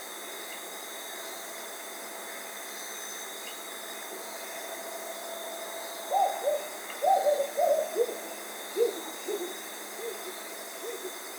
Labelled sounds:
African Wood Owl (Strix woodfordii)